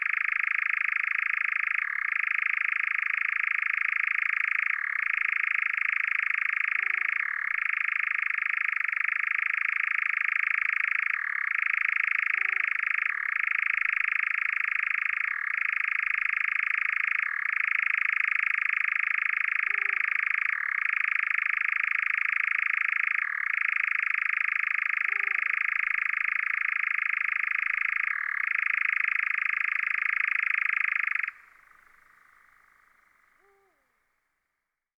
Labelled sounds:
European Nightjar (Caprimulgus europaeus)
- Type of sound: song